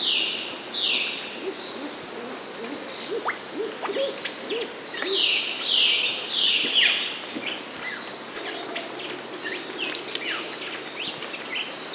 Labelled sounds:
Capped Heron (Pilherodius pileatus)
- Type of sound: call, song
- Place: Sani Lodge, Sucumbíos, Ecuador
- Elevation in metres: 240
- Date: 2019-05-30 16:00